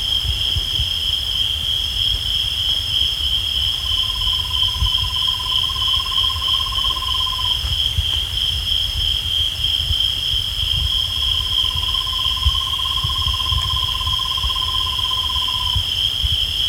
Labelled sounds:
Buff-fronted Owl (Aegolius harrisii)
- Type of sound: song